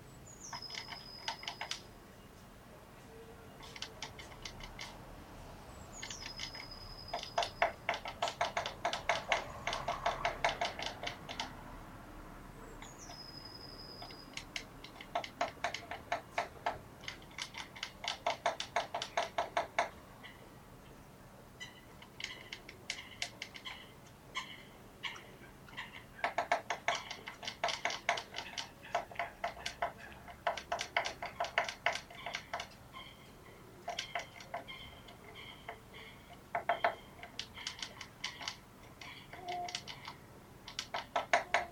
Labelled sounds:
Eurasian Blue Tit (Cyanistes caeruleus)
- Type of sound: Tapping